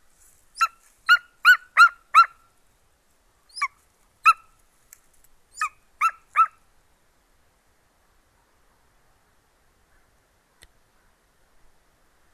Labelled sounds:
Golden Eagle (Aquila chrysaetos)